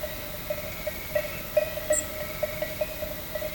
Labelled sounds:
European Robin (Erithacus rubecula)
- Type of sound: nocturnal flight call
- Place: Sare, Pyrénées-Atlantiques, Nouvelle-Aquitaine, France
- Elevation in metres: 440
- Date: 2021-09-23 01:47